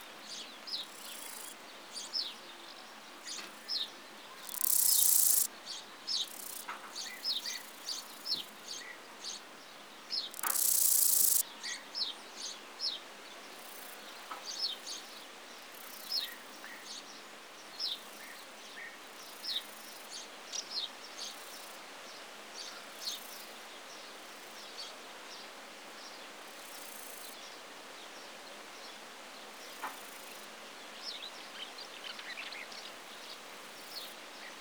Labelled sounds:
Pantel's Grasshopper (Omocestus panteli)
- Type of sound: calling song
- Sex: male
- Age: adult
- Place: (Andalucia), El Rocio, W shore of Charco de la Boca, 2014-05-11 loc.3, Spain
- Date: 2014-05-11 15:49